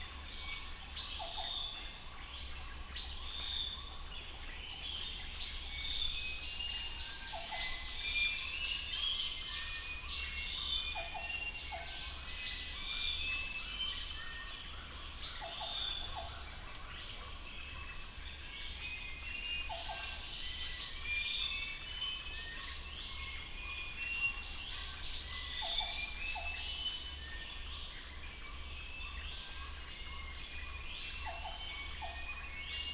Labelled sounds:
Red-throated Barbet (Psilopogon mystacophanos)
- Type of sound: song
- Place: Tatau, Bahagian Bintulu, Sarawak, Malaysia
- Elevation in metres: 30
- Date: 2017-06-13 06:00
- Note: This is a file of several vocalizations of Psilopogon mystacophanos recorded at Bukit Sarang Conservation Area, Sarawak on June 13 2017. This is from a Wildlife Acoustics SM2+ recorder that we deployed at the sight, so no visual observations were made. The actual recording began at 0556 and the first occurrence this species occurred about 16 minutes minutes into the 1 hour long recording